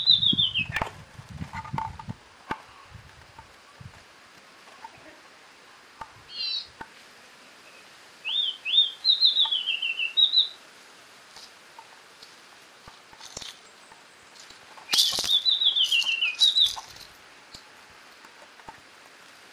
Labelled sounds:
Masked Gnatcatcher (Polioptila dumicola)
- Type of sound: song